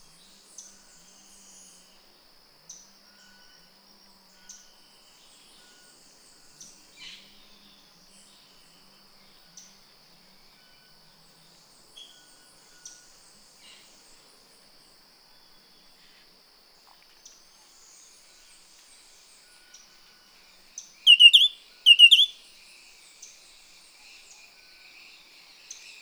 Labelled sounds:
Black-and-white Becard (Pachyramphus albogriseus)
- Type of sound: song